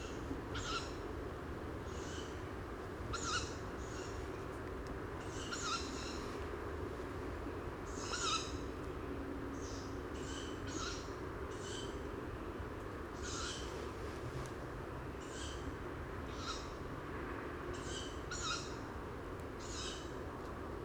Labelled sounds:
Tawny Owl (Strix aluco)
- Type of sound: begging call
- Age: juvenile
- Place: Vauhallan, Essonne, Île-de-France, France
- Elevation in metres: 140
- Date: 2016-06-11 22:30
- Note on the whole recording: 3 juveniles